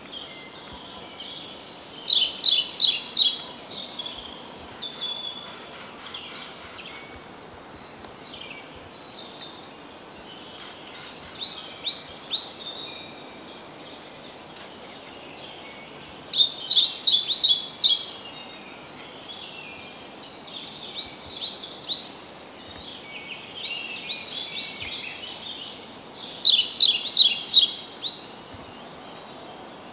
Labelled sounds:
European Pied Flycatcher (Ficedula hypoleuca)
- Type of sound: aberrant, song
- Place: Kalmthout, Antwerpen, Vlaanderen, Belgium
- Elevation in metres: 20
- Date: 2020-05-16 00:00